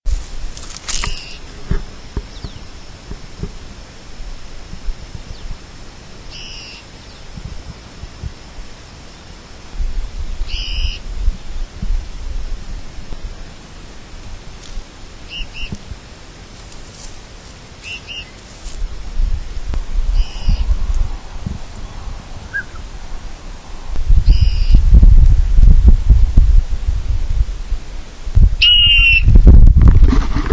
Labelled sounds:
Souza's Shrike (Lanius souzae)
- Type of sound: call
- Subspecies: tacitus
- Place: Kavango, Namibia
- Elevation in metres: 1100
- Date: 2011-10-12 17:30